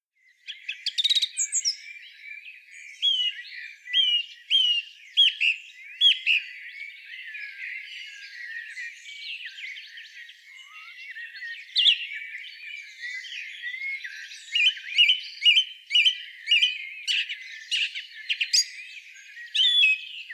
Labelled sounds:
Song Thrush (Turdus philomelos)
- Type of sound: song
- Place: Essen-Werden, Ruhrgebiet, Nordrhein-Westfalen, Germany
- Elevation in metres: 90
- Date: 2016-06-05 04:41